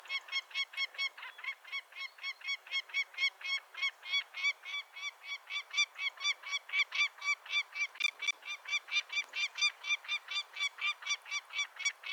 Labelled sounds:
Peregrine Falcon (Falco peregrinus)
- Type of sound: alarm call, flight call
- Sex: female
- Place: Stolowe Mts. NP, Kłodzko County, Lower Silesian Voivodeship, Poland
- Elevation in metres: 700
- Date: 2020-06-08 17:00